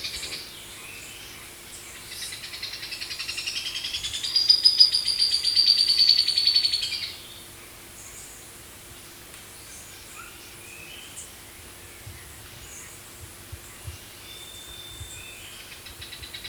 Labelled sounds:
Buff-fronted Foliage-gleaner (Dendroma rufa)
- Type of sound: song